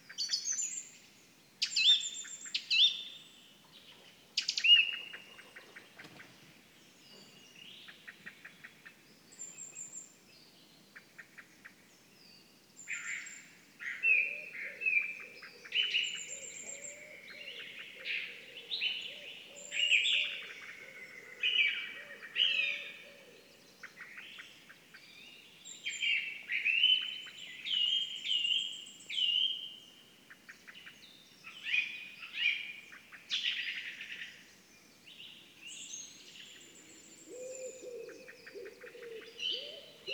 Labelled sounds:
Song Thrush (Turdus philomelos)
- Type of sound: song